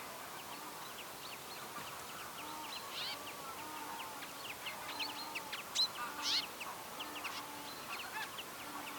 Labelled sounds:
Brambling (Fringilla montifringilla)
- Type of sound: flight call
- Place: Essen, Antwerpen, Vlaanderen, Belgium
- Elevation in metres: 30
- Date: 2018-10-05 00:00